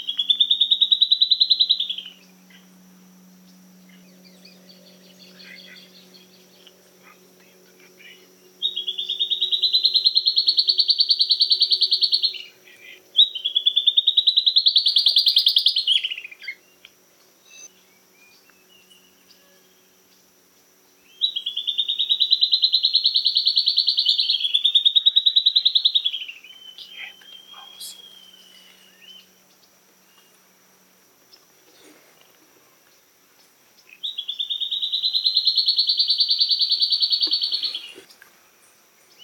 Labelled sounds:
Silvered Antbird (Sclateria naevia)
- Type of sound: song